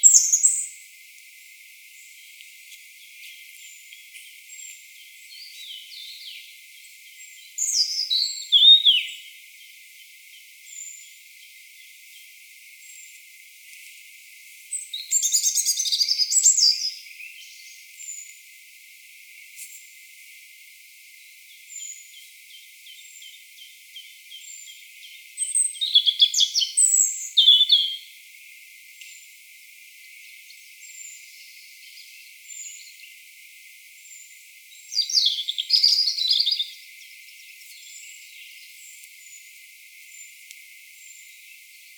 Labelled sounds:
European Robin (Erithacus rubecula)
- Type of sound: song